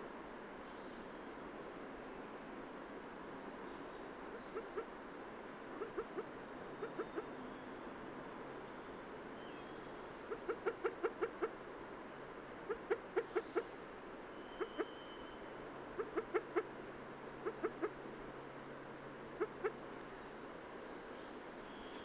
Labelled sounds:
Spruce Grouse (Canachites canadensis)
- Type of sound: alarm call